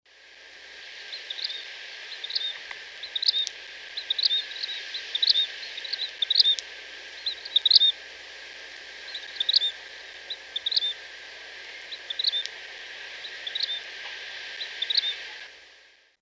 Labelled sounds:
Vermilion Flycatcher (Pyrocephalus obscurus)
- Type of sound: display flight song
- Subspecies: piurae
- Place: Pichincha: Tumbaco area, Ecuador
- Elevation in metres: 2300